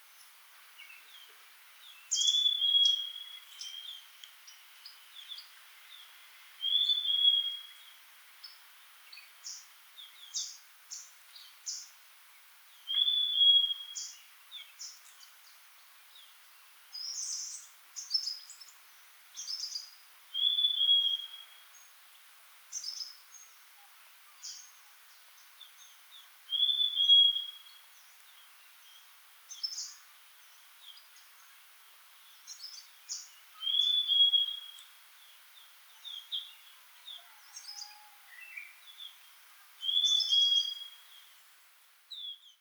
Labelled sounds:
Spot-necked Babbler (Stachyris strialata)